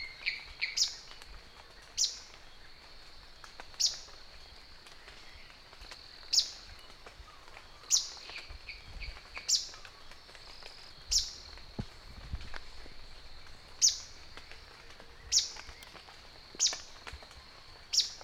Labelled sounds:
Short-billed Leaftosser (Sclerurus rufigularis)
- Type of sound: call